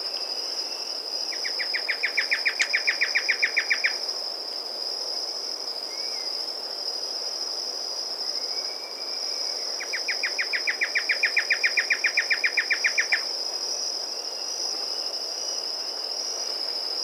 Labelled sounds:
Black-hooded Antwren (Formicivora erythronotos)
- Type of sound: song